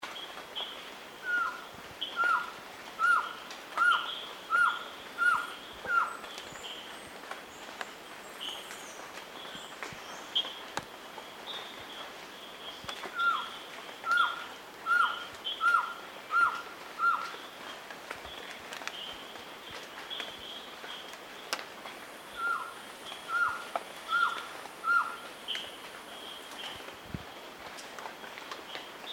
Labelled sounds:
Masked Trogon (Trogon personatus)
- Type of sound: song
- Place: Reserva Los Cedros, Imbabura, Ecuador
- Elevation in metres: 1660
- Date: 2008-06-20 7:55
- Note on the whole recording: Adult male vocalizing in lower levels of mature cloudforest